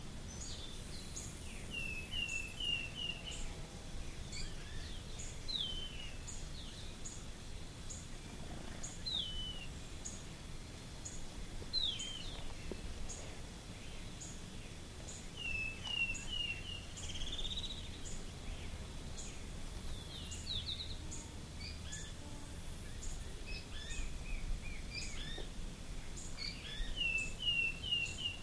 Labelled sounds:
Recurve-billed Bushbird (Clytoctantes alixii)
- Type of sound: song
- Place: Ocaña, Agua de la Virgen, Cerro de la virgen, Norte de Santander, Colombia
- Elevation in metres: 1600
- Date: 2005-07-28 5:53